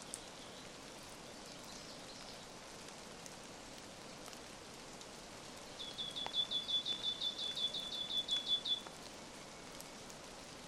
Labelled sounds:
Green-backed Tit (Parus monticolus)
- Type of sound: song